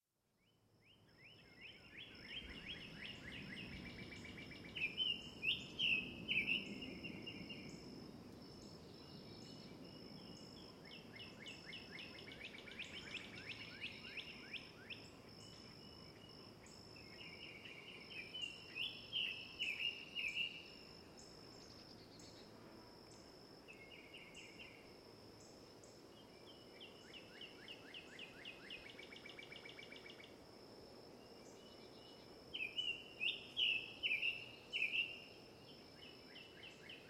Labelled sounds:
Summer Tanager (Piranga rubra)
- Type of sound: song
- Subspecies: rubra
- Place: Skidaway Island, Chatham County, GA USA, United States
- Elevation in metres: 3
- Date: 2015-05-05 10:00
- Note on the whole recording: Moving through mixed hardwood forest. This is the atypical vocalization for this species, heard during breeding season. I applied a very modest amount of a high pass filter (161Hz), otherwise it is as recorded